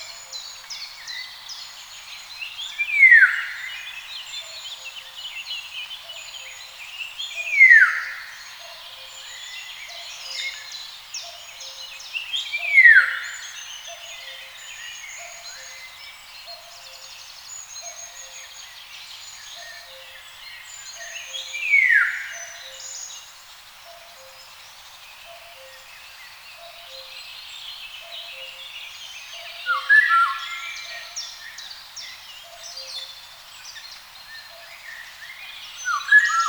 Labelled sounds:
Eurasian Golden Oriole (Oriolus oriolus)
- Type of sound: song